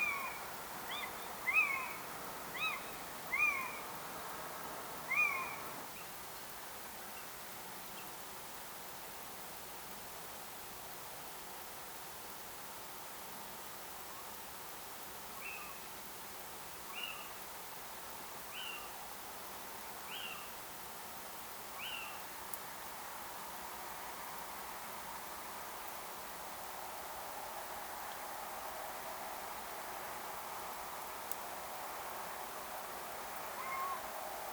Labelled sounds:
Little Owl (Athene noctua)